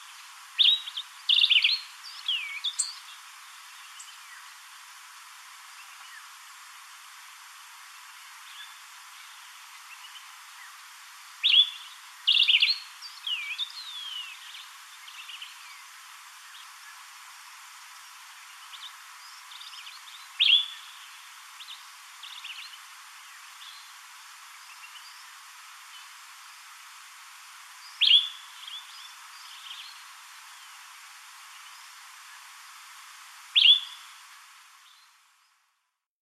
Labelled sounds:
Sombre Greenbul (Andropadus importunus)
- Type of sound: song
- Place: Bathurst, Eastern Cape, South Africa
- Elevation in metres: 240
- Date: 2015-06-13 09:36
- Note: Full song, then changes to sub song